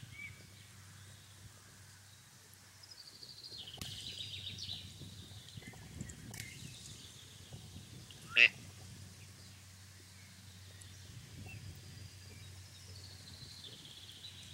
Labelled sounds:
Gadwall (Mareca strepera)
- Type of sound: call